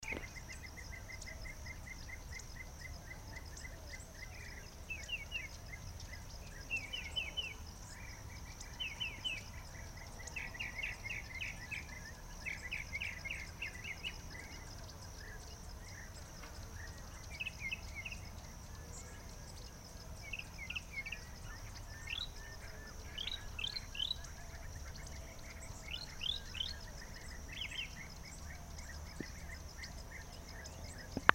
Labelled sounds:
Tropical Mockingbird (Mimus gilvus)
- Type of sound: song
- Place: Laguna Villa Royal, Caserío La Paz, Honduras
- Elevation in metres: 1000
- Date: 2015-11-01 07:00